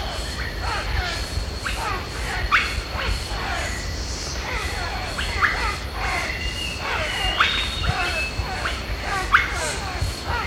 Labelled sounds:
Russet-backed Oropendola (Psarocolius angustifrons)
- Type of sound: call